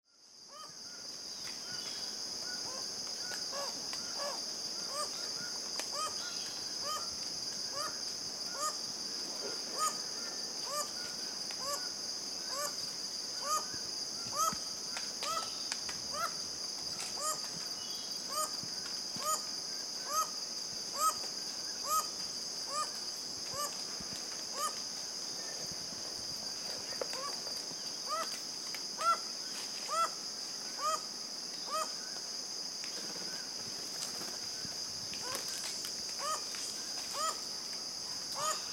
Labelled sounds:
Chestnut-tipped Toucanet (Aulacorhynchus derbianus)
- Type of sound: song
- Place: ACP Amuicha Entza, Zamora, Zamora Chinchipe, Ecuador
- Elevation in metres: 1700
- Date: 2013-12-21 07:30